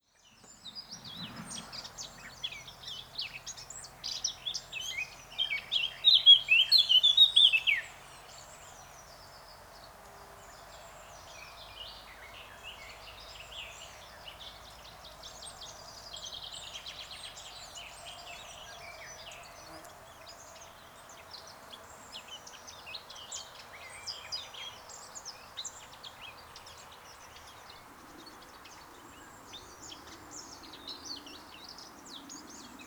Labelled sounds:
Eurasian Blackcap (Sylvia atricapilla)
- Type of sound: song, subsong
- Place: Naturpark Stromberg-Heuchelberg, Baden-Württemberg, Germany
- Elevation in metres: 320
- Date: 2017-05-09 15:31
- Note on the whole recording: Hidden in dense brush close to edge of mixed forest